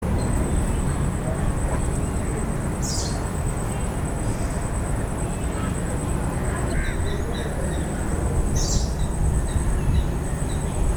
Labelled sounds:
Green Warbler (Phylloscopus nitidus)
- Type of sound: call
- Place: Bardez (near Calangute), North Goa, Goa, India
- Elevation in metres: 10
- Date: 2014-11-10 16:30